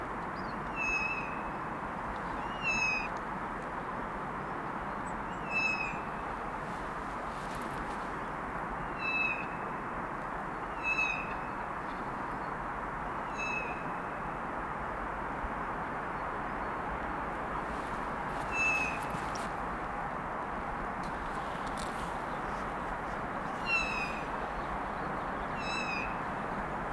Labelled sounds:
Eurasian Jay (Garrulus glandarius)
- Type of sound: song
- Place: Dahme-Spreewald (near Königs Wusterhausen), Brandenburg, Germany
- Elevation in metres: 40
- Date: 2018-03-25 10:30